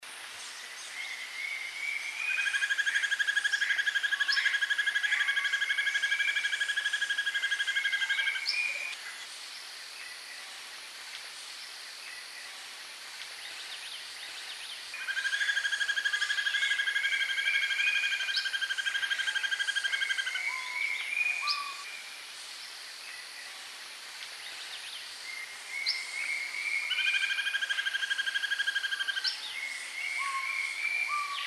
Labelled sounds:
White-necked Puffbird (Notharchus hyperrhynchus)
- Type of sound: duet, song
- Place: Parque Estadual Chandless, Santa Rosa do Purus, Acre, Brazil
- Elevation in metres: 250
- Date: 2008-08-07 11:35
- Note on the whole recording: DCB 629-13q